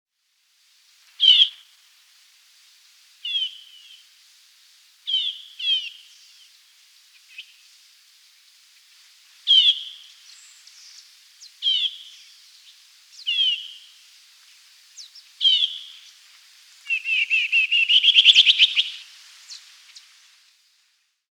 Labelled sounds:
Stripe-throated Yuhina (Yuhina gularis)
- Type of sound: call
- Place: Bhutan Dochu La, Bhutan
- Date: 2002-04-09